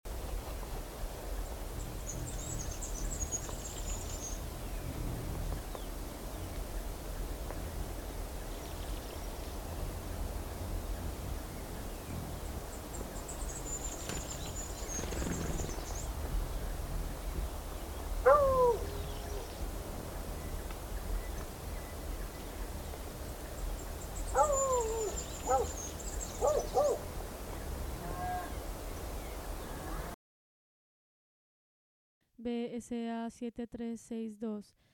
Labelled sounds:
Masked Flowerpiercer (Diglossa cyanea)
- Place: La Cristalina, Colombia
- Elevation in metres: 3300
- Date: 2002-02-18